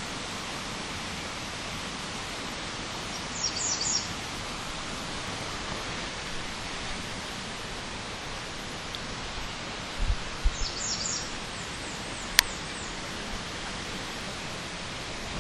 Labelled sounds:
American Redstart (Setophaga ruticilla)
- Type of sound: song